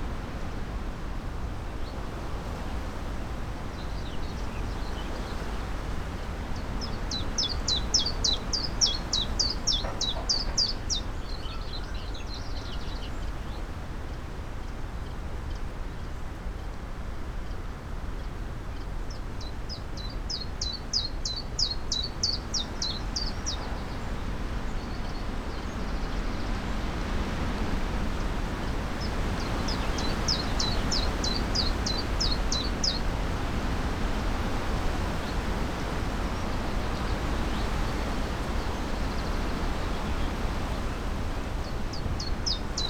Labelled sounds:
Common Chiffchaff (Phylloscopus collybita)